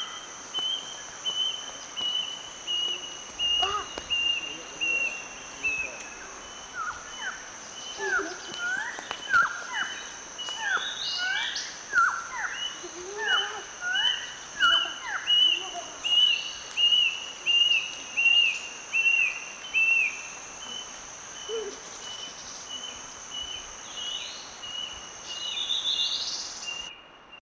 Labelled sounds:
Yellow-breasted Boatbill (Machaerirhynchus flaviventer)
- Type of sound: song